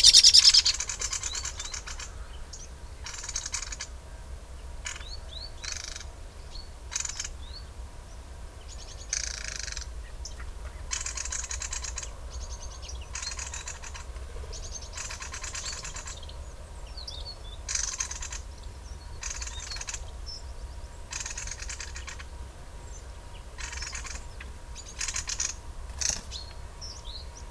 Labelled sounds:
Mistle Thrush (Turdus viscivorus)
- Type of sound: call